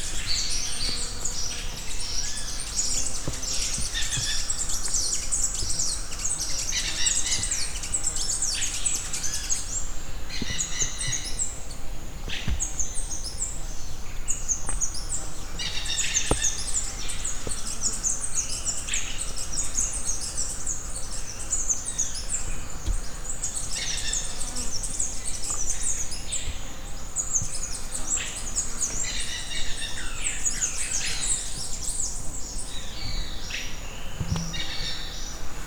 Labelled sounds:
Pearly-breasted Conebill (Conirostrum margaritae)
- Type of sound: song